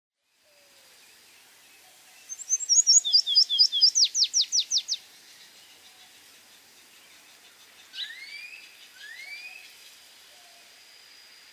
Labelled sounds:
Morelet's Seedeater (Sporophila morelleti)
- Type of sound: song
- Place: San Ygnacio, Zapata Co, Texas, United States
- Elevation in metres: 90
- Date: 2015-05-10 10:09
- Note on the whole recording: in heavy growth by river